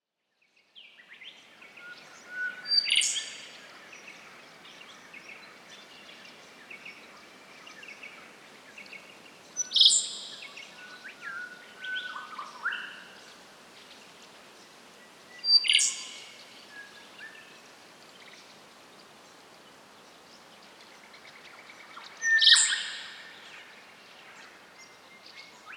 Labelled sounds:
Rufous Songlark (Cincloramphus mathewsi)
- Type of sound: call, song
- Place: Flinders Ranges, South Australia, Australia
- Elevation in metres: 280
- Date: 2016-09-03 07:30
- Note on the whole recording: Display flight song and calls